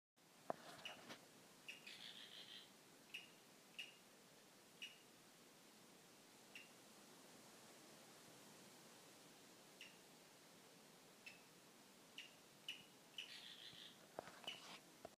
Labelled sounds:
Black-backed Woodpecker (Picoides arcticus)
- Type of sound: call, flight call
- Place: New Hampshire (near Randolph), Coos County, New Hampshire, United States
- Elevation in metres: 1400
- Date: 2015-07-16 12:00